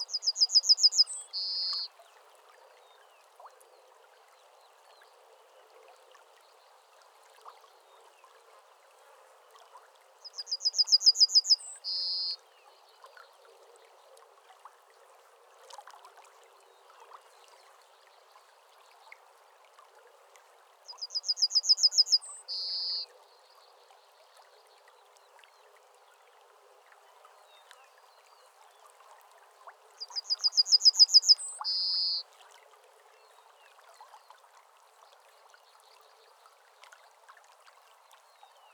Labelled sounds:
Pine Bunting (Emberiza leucocephalos)
- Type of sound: song